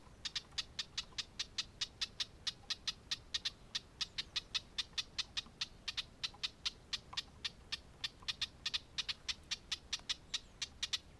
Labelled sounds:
Eastern Olivaceous Warbler (Iduna pallida)
- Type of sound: alarm call
- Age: adult
- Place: Prespa: Agios Achillios, Florina, West Macedonia Region, Greece
- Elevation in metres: 850
- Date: 2023-07-22 07:00